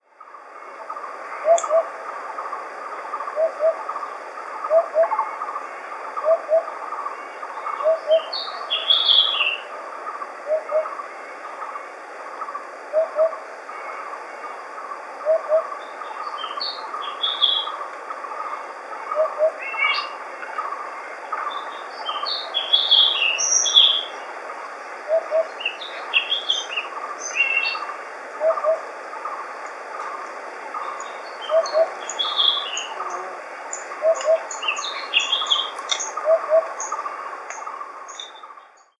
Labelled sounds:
Eurasian Hoopoe (Upupa epops)
- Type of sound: song
- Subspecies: longirostris
- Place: Phu Chi Dao, Wiang Kaen District, Chiang Rai, Thailand
- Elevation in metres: 1350
- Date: 2023-02-20 13:35